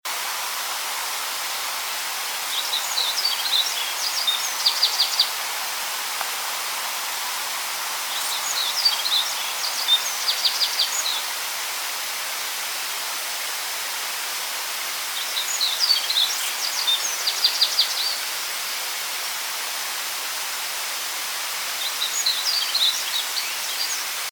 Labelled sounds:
Yellow-throated Bunting (Emberiza elegans)
- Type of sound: song
- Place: Wolpyeong-dong area, West Daejeon, South Korea
- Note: Not 100% on identification but fairly certain